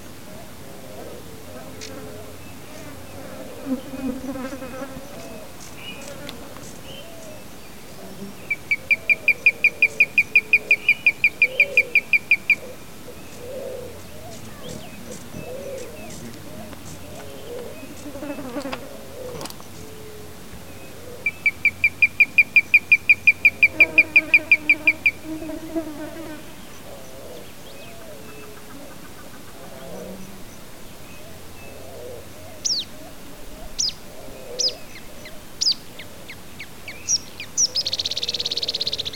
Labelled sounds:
Olive-crowned Crescentchest (Melanopareia maximiliani)
- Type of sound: song